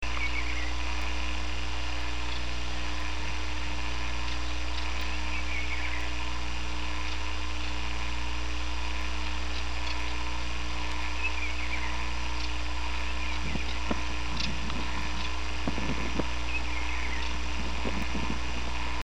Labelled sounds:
Crested Caracara (Caracara plancus)
- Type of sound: flight call
- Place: Praia do Gamela, Sirinhaém, Pernambuco, Brazil
- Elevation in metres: 0
- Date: 2004-06-26 9:00